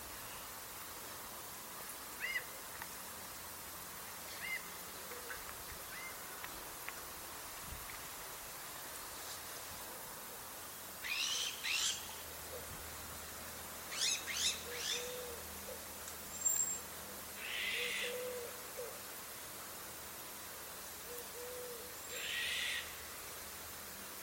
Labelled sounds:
Iberian Magpie (Cyanopica cooki)
- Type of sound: song